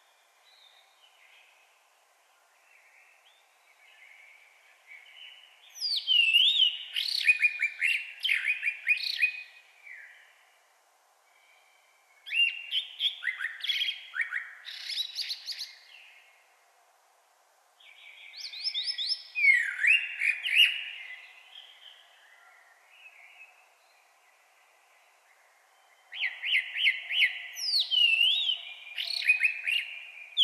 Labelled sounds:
Chinese Blackbird (Turdus mandarinus)